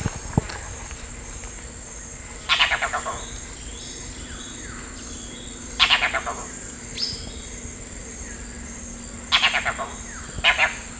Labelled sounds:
Red-bearded Bee-eater (Nyctyornis amictus)
- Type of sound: song
- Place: Klias Forest Reserve, Beaufort, Sabah, Malaysia
- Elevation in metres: 30